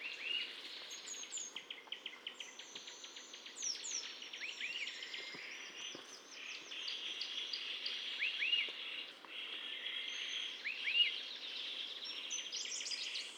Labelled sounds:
Red-tailed Vanga (Calicalicus madagascariensis)
- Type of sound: call